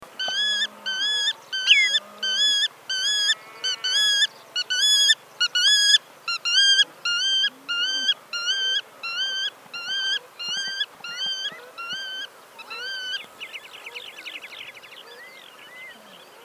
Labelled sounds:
Black-tailed Godwit (Limosa limosa)
- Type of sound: call, flight call
- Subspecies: melanuroides
- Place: Alyas Park Lake, Ulziit, Övörkhangai, Mongolia
- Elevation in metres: 1700
- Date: 2017-06-01 11:26
- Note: calling from the ground, then in flight nearer end